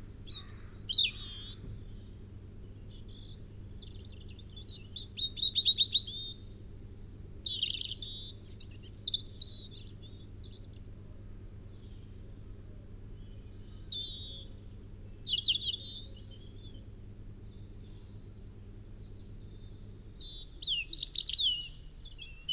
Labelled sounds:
European Robin (Erithacus rubecula)
- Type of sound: song